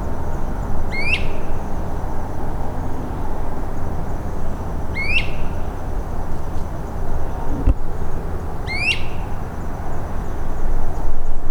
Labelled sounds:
Great Crested Flycatcher (Myiarchus crinitus)
- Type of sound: call